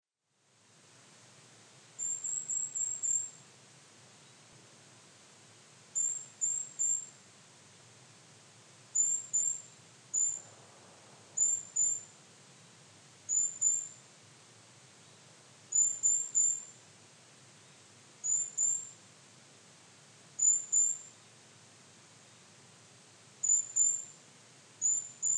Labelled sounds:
Goldcrest (Regulus regulus)
- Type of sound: call
- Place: Sweden Ettingsand, Östervåla area, Uppland, Sweden
- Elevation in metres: 60
- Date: 2013-03-31 06:00